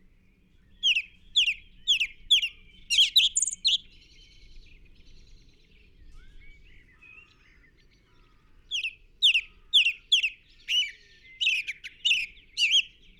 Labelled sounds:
Song Thrush (Turdus philomelos)
- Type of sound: song